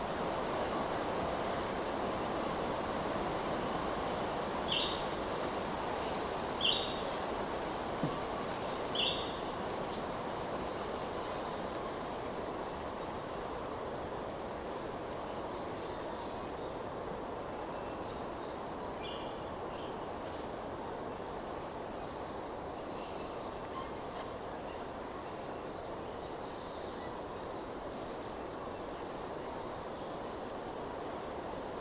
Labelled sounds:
Red-flanked Lorikeet (Hypocharmosyna placentis)
- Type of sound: call
- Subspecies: subplacens
- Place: Varirata approach Road, Kairuku-Hiri, Central Province, Papua New Guinea
- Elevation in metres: 750
- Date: 2013-07-31 06:30
- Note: Feeding in flowering eucalypts